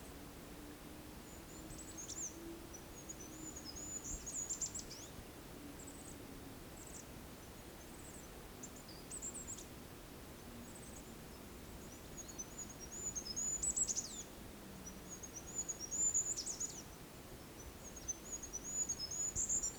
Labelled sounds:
Goldcrest (Regulus regulus)
- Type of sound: song